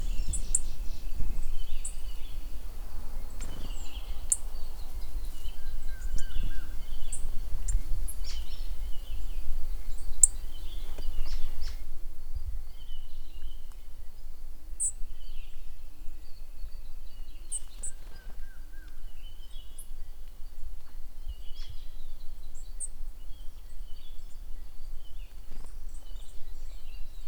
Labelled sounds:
Orange-browed Hemispingus (Kleinothraupis calophrys)
- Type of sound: song
- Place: Cotapata, La Paz, BO, Bolivia
- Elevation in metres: 3100
- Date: 2005-01-12 06:40
- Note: Habitat: Cloudforest. Weather: Clear. Perch height: 3m. Distance to observer: 1m. Id-ed by: Sight. Sex of main vocalizer: ?. Number vocalizing: 1